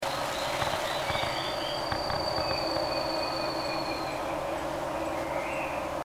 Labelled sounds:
Rufous-necked Puffbird (Malacoptila rufa)
- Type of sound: song
- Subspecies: brunnescens
- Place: Parauapebas, Para, Brazil
- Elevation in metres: 440
- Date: 2020-03-07 06:00